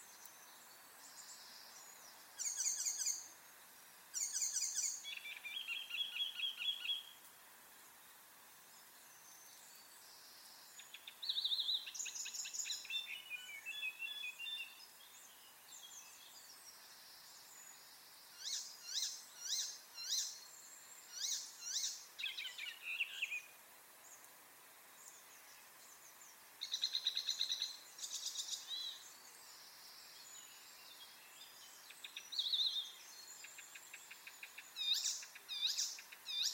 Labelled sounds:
Icterine Warbler (Hippolais icterina)
- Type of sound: song